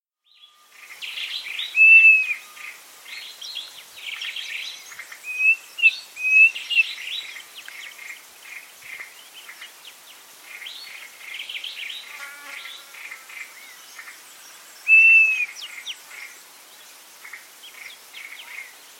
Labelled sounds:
Klaas's Cuckoo (Chrysococcyx klaas)
- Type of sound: song
- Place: Ndlambe Local Municipality (near Kenton on Sea), Western District, Eastern Cape, South Africa
- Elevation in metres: 0
- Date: 2021-11-03 07:02
- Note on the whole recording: Song, along with a single-note call that I have previously seen the female giving. I did not see whether there were one or two birds